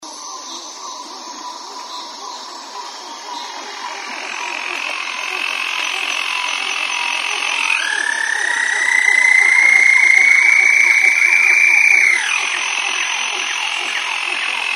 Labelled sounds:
Cinnamon-rumped Foliage-gleaner (Philydor pyrrhodes)
- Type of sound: song
- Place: Itaituba, Para, Brazil
- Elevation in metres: 70
- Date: 2012-07-26 14:30